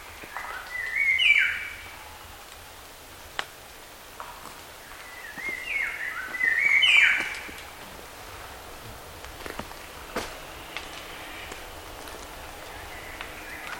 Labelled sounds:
Malia (Malia grata)
- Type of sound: call
- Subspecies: stresemanni
- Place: Lore Lindu National Park, Sulawesi, Indonesia
- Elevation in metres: 1900
- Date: 2013-09-28 10:30